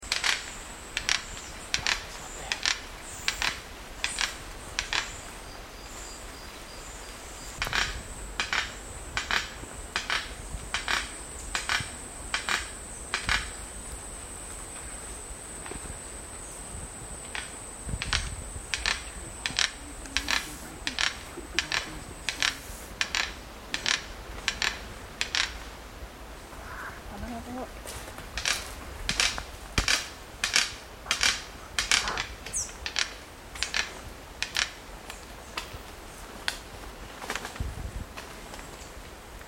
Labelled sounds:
Yellow-eared Toucanet (Selenidera spectabilis)
- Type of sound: call
- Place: Las Minas (Caribbean), Cocle Province, Panama
- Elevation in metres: 1000
- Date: 2008-10-17 9:00
- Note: More than one bird represented- the flock was 20-strong!